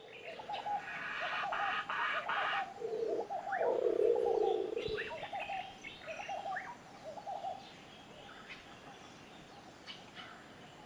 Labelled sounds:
White-backed Night Heron (Gorsachius leuconotus)
- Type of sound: song
- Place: Wassadou, Tambacounda, Senegal
- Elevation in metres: 10
- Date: 2018-06-17 06:40
- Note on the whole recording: Probably same bird as XC421207, the following morning at dawn, regularly calling from day roost. Calling five times in this cut. Cf. description on HBW (which states this call is heard occasionally at night, "apparently when disturbed" and only describes the 2nd and 3rd parts of this little-known vocalisation)